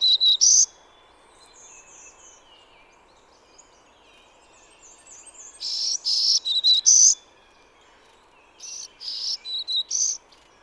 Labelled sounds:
Black-throated Green Warbler (Setophaga virens)